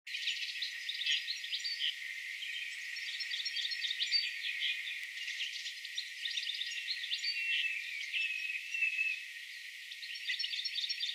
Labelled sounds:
Woodchat Shrike (Lanius senator)
- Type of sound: song
- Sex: male
- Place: observatorio de la rocina, el rocío, huelva, andalucía, Spain
- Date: 2015-05-26
- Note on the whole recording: En este observatorio hay una serie de senderos que transcurren por una especie de compendio de todos los ecosistemas de la zona. hay pinares, que por cierto tienen muchas ramas secas que al moverse3 con el viento emiten un lúgubre castañeteo, bosque mediterréno, praderas abiertas y también un arroyo con vegetación cruzado por un puente. Además hay varios observatorios en unas cuantas lagunas